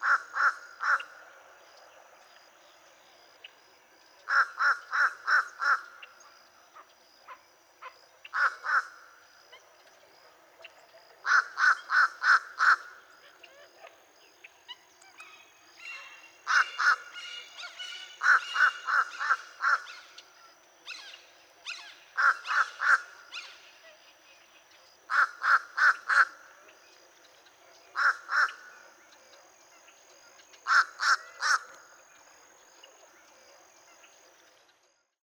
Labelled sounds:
Fish Crow (Corvus ossifragus)
- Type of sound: call